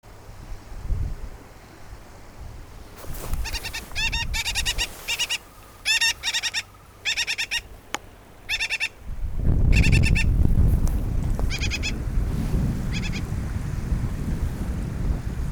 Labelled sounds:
Gull-billed Tern (Gelochelidon nilotica)
- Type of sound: flight call
- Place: Aral District, Kyzylorda Province, Kazakhstan
- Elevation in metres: 80
- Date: 2014-04-29 18:30